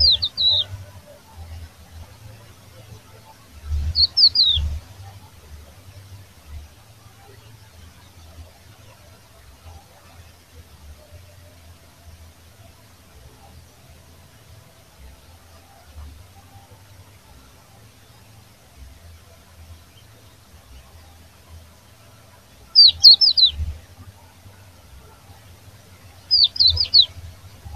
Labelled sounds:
Crested Lark (Galerida cristata)
- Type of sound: call